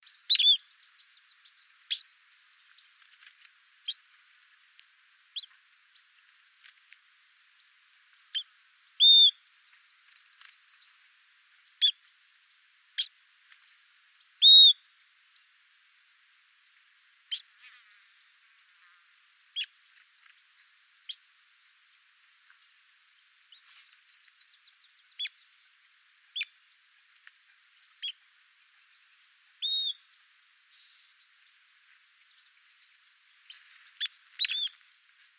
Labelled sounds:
Northern Beardless Tyrannulet (Camptostoma imberbe)
- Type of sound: call
- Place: Patagonia Lake State Park, AZ, United States
- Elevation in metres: 1200
- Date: 2015-03-23 09:30